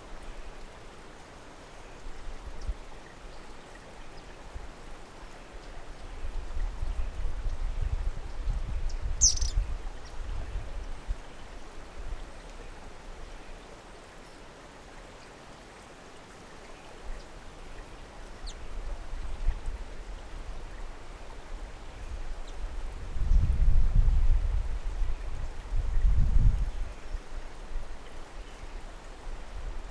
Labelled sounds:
Cinnamon Flycatcher (Pyrrhomyias cinnamomeus)
- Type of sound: duet